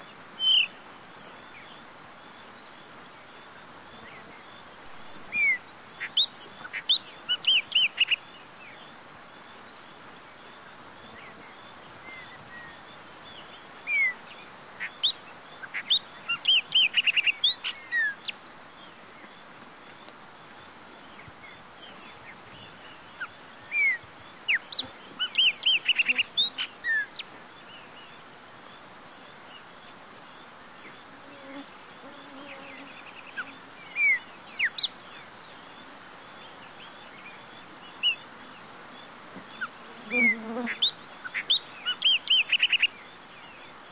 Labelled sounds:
Chopi Blackbird (Gnorimopsar chopi)
- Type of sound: song